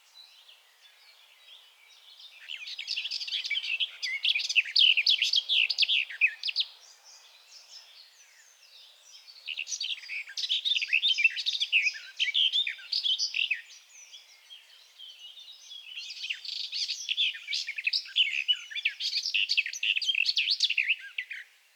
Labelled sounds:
Garden Warbler (Sylvia borin)
- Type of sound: song